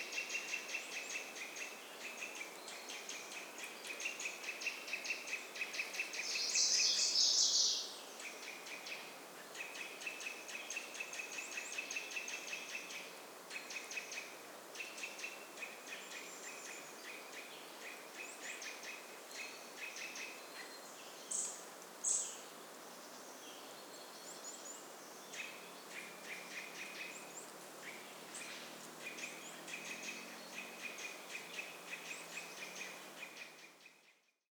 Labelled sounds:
Eurasian Nuthatch (Sitta europaea)
- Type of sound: call